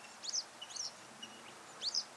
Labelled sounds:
Western Yellow Wagtail (Motacilla flava)
- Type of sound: call, flight call
- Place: Arrondissement d'Istres (near Port-Saint-Louis-du-Rhône), Bouches-du-Rhone, Provence-Alpes-Côte d'Azur, France
- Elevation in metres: 0
- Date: 2022-04-17 09:00